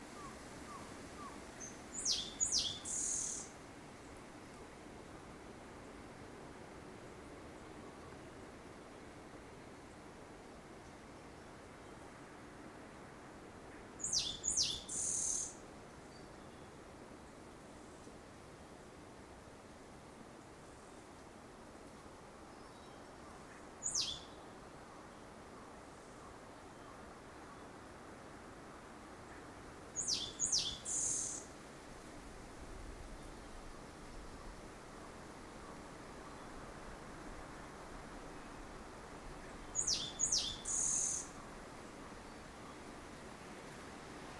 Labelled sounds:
Collared Towhee (Pipilo ocai)
- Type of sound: song
- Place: Mexico Nevado de Colima, Jalisco, Mexico
- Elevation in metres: 2045
- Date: 2010-05-28 7:23